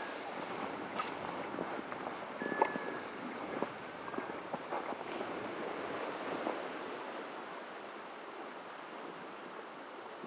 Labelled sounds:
Black Scoter (Melanitta americana)
- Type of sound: song